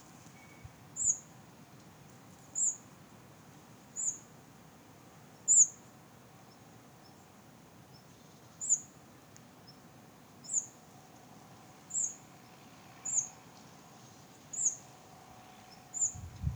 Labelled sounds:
Hawfinch (Coccothraustes coccothraustes)
- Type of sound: alarm call, call
- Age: adult
- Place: Murero, Comarca de Daroca (Aragón)., Spain
- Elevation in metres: 700
- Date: 2024-01-02 16:23